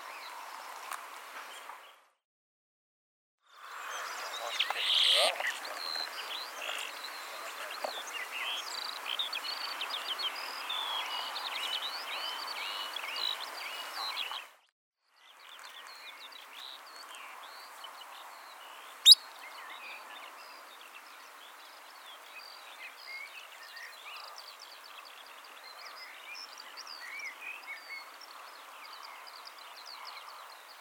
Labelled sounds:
New Zealand Plover (Charadrius obscurus)